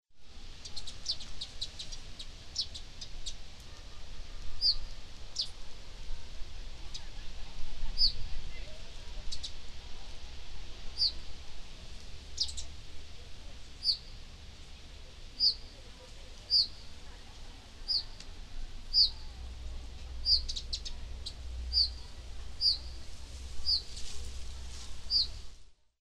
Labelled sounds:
Russet Sparrow (Passer cinnamomeus)
- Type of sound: call
- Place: Mutianyu Great Wall, Beijing, China
- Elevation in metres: 550
- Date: 2019-05-27 13:02